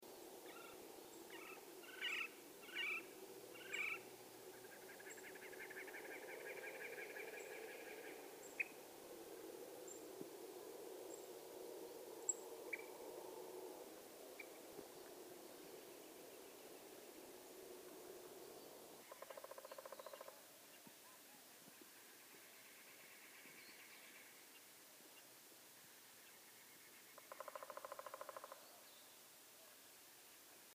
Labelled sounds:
Gila Woodpecker (Melanerpes uropygialis)
- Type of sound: call, drumming
- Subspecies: cardonensis
- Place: Santa Ana, near Bahia de LA Jct, Baja California, Mexico
- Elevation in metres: 500
- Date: 2021-04-25 06:43